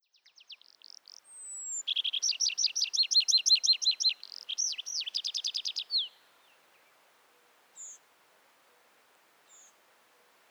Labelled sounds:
Tree Pipit (Anthus trivialis)
- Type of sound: song
- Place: Vihtra, Põhja-Pärnumaa Rural Municipality, Pärnu County, Estonia
- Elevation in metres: 30
- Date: 2022-05-24 06:00